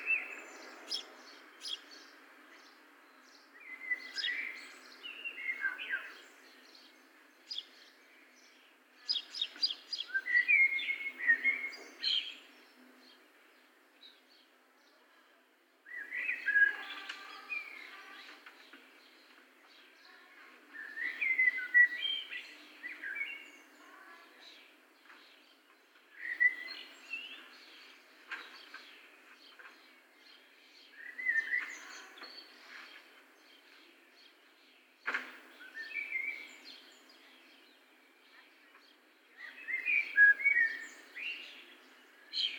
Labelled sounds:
Common Blackbird (Turdus merula)